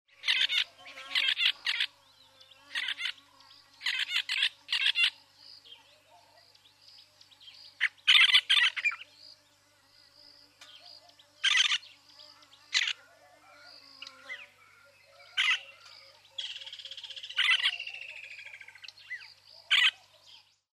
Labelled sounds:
Red-billed Buffalo Weaver (Bubalornis niger)
- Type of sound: call
- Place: Letaba area, Kruger National Park, Limpopo, South Africa
- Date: 2013-02-10 16:00